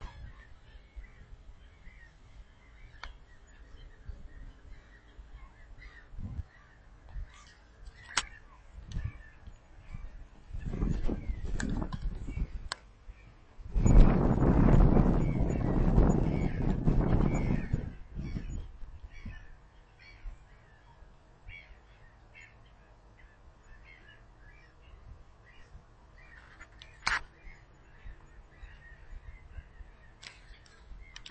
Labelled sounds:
Black-headed Gull (Chroicocephalus ridibundus)
- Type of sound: call, flight call
- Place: Gmina Osiek (near Osiek), Powiat oświęcimski, Małopolskie, Poland
- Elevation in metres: 260
- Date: 2021-04-01 12:49